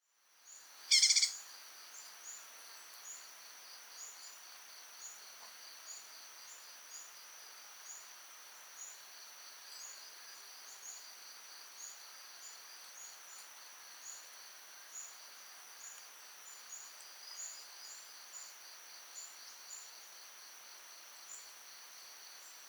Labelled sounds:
Dark-necked Tailorbird (Orthotomus atrogularis)
- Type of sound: call
- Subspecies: nitidus
- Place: Nong Pen (track north), Vientiane Prefecture, Laos
- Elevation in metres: 180
- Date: 2023-11-16 08:00
- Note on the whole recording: Single bird calling at irregular intervals